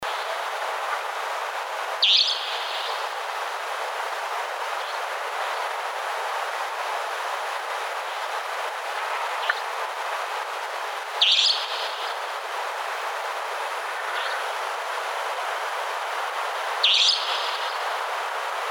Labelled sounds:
Savanna Nightjar (Caprimulgus affinis)
- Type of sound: flight call, song
- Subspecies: stictomus
- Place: Taitung City, Taitung County, Taiwan
- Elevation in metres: 20
- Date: 2014-05-05 23:25
- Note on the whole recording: Recorded from same location as XC187726 (hotel window) and probably the same bird